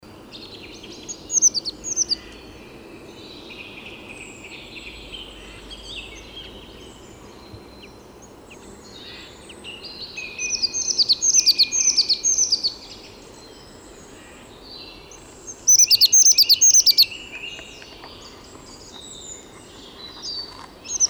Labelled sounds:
European Crested Tit (Lophophanes cristatus)
- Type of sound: song
- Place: Lonnekerberg-West, Enschede, Overijssel, Netherlands
- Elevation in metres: 50
- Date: 2019-03-23 07:50